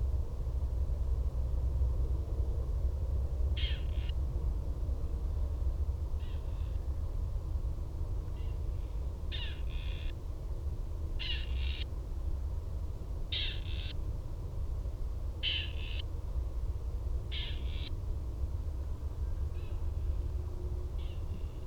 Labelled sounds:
Grey Partridge (Perdix perdix)
- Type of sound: call